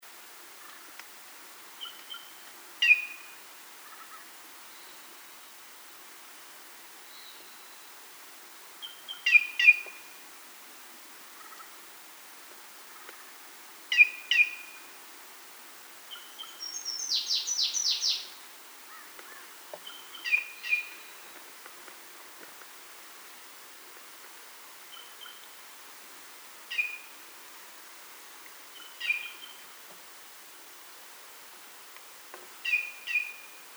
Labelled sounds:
White-naped Jay (Cyanocorax cyanopogon)
- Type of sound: call
- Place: Lençóis, BA. Estrada da Usina Velha, Brazil
- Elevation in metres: 500
- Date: 1999-05-08 09:14
- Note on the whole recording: secondary growth woodland